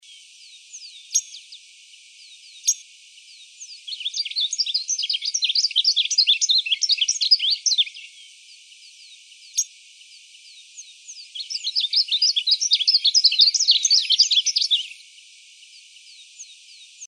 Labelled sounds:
Glaucous-blue Grosbeak (Cyanoloxia glaucocaerulea)
- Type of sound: call, song
- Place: Uruguaiana, Rio Grande do Sul, Brazil
- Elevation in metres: 110
- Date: 2012-11-20 10:00